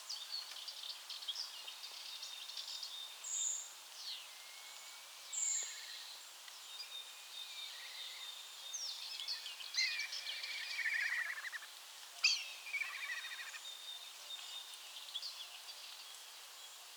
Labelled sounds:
Black Kite (Milvus migrans)
- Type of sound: flight call